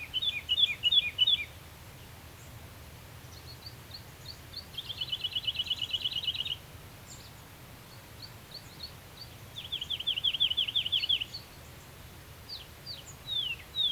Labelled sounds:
Woodlark (Lullula arborea)
- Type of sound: song